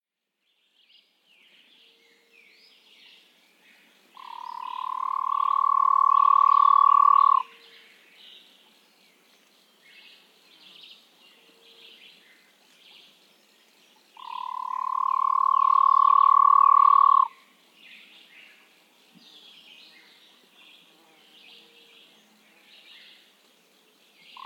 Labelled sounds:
White-breasted Tapaculo (Eleoscytalopus indigoticus)
- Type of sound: song
- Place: Parque Natural Augusto Rushi, São José dos Campos, SP, Brazil
- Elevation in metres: 750
- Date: 2011-10-02 08:30